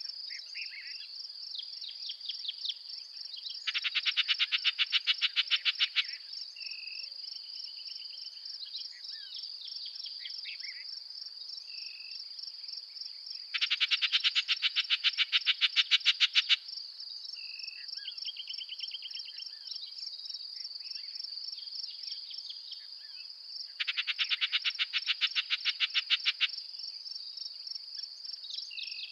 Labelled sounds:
Bullock's Oriole (Icterus bullockii)